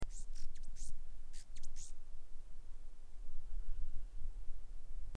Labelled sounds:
Neblina Metaltail (Metallura odomae)
- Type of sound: call
- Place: Lagunillas 35 km W of Zumba, Zamora-Chinchipe, Ecuador
- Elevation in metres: 3400
- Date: 2009-06-24 09:05
- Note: natural vocalization, pursuing Glossy Flowerpiercer